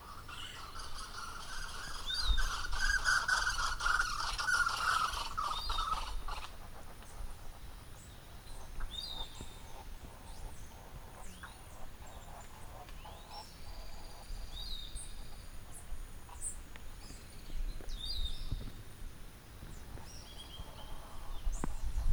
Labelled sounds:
Greater Ani (Crotophaga major)
- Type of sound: chorus, song
- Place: San Francisco Nature Reserve, Torti, Panama
- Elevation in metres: 320
- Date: 2017-05-13 09:39
- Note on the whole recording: Four anis flew and called directly overhead (0:01), landed about 20 m away, chortled a bit, then sang a chorus (starting at 0:56). May have included some of the same individuals that sang in XC370187